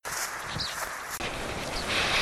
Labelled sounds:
Richard's Pipit (Anthus richardi)
- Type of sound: flight call
- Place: Morieux, Côtes-d'Armor, Bretagne, France
- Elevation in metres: 10
- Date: 2021-01-20 12:00